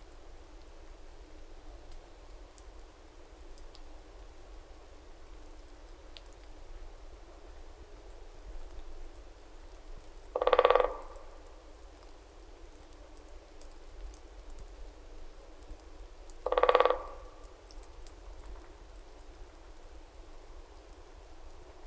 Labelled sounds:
Great Spotted Woodpecker (Dendrocopos major)